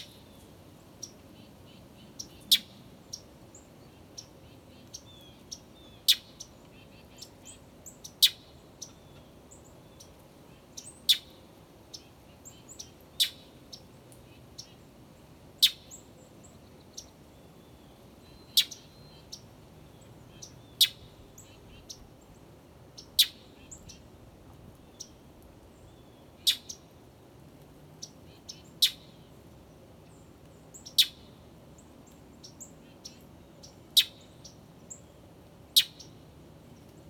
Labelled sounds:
Northern Mockingbird (Mimus polyglottos)
- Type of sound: alarm call